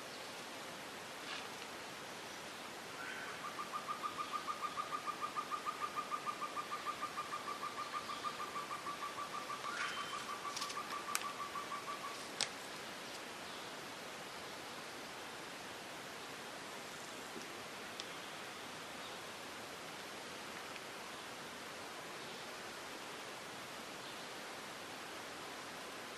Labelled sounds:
Pacific Pygmy Owl (Glaucidium peruanum)
- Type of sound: song